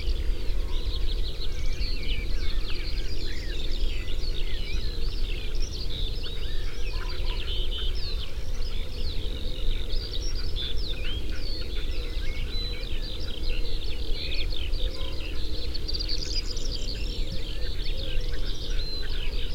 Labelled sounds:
Common Quail (Coturnix coturnix)
- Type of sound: call